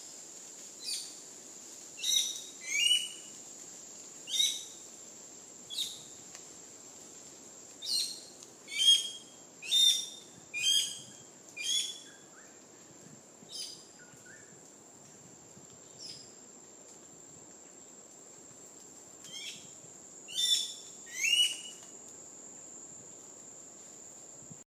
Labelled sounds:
Samoan Starling (Aplonis atrifusca)
- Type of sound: call